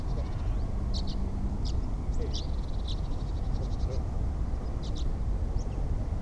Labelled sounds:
Common Redpoll (Acanthis flammea)
- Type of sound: flight call
- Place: Rekken, Berkelland, Gelderland, Netherlands
- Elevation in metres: 20
- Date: 2022-10-02 10:00